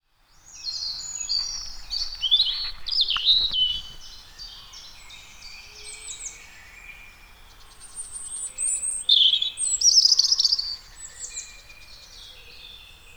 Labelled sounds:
European Robin (Erithacus rubecula)
- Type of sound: song
- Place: Northaw, Herts, United Kingdom
- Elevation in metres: 120
- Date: 2024-03-16 07:55